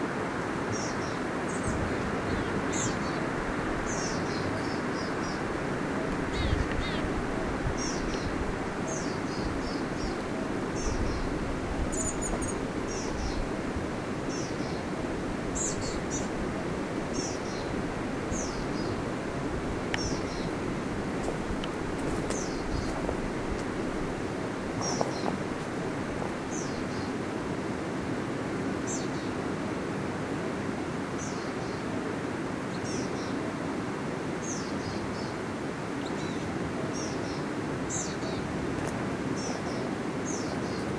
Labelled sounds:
Grey-headed Chickadee (Poecile cinctus)
- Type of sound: call